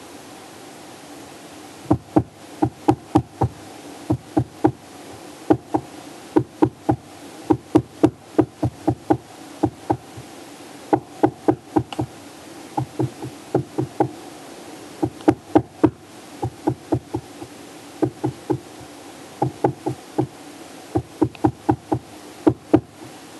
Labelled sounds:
Black Woodpecker (Dryocopus martius)
- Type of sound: drumming
- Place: Augsburg, Bavarian Swabia, Bavaria, Germany
- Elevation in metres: 500
- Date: 2015-11-23 15:00
- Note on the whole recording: part 6 of 7 - 1hour "working with territoral calls[part 4+6] - alarm calls - and flight call[part 7]"----here: "terriotoral call" at: 02:48, 03:11, 03:29, 04:02, 04:24, 05:09, 05:16 part1- XC292491 - part2- XC292492 - part3- XC292493 - part4- XC292495 - part5- XC292494 - part6- XC292496 - part7- XC292498 in mixed forest -- sound was trapped